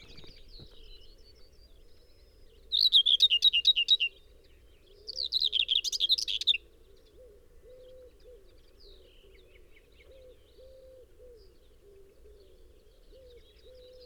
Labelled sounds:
Common Whitethroat (Curruca communis)
- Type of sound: aberrant, song
- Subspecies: communis
- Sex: male
- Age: adult
- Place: Ryedale District, (near Helperthorpe), North Yorkshire, England, United Kingdom
- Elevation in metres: 80
- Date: 2019-07-16 05:59
- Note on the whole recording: Whitethroat song ... not filtered ... parabolic ... background noise ... has a very different repetitive phrase from other whitethroats heard